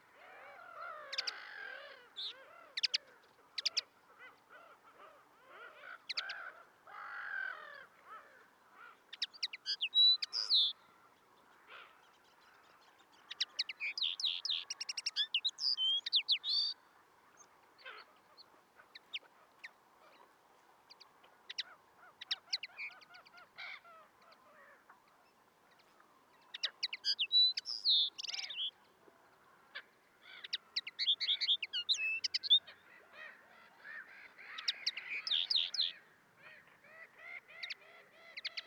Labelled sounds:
Common Linnet (Linaria cannabina)